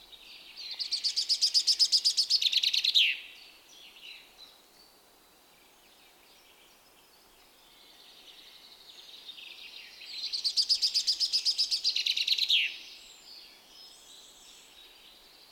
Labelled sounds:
Common Chaffinch (Fringilla coelebs)
- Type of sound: song
- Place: Stolowe Mts. NP, kłodzki, Województwo dolnośląskie, Poland
- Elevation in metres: 750
- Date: 2019-05-31 9:20